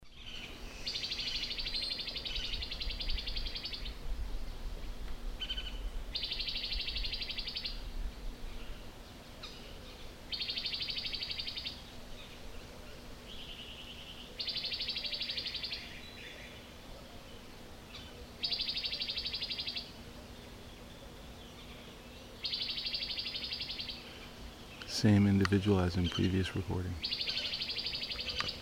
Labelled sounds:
Mangrove Vireo (Vireo pallens)
- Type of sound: song, very fast song type
- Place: Marble Hill Farms, Jose Santos Guardiola, Bay Islands (Roatán), Honduras
- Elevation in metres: 20
- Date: 2014-06-07 05:30